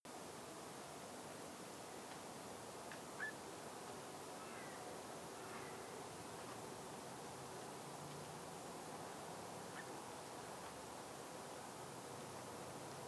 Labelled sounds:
Eurasian Curlew (Numenius arquata)
- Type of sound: call, flight call
- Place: Arnhem, Arnhem, Gelderland, Netherlands
- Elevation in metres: 10
- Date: 2016-07-22 05:30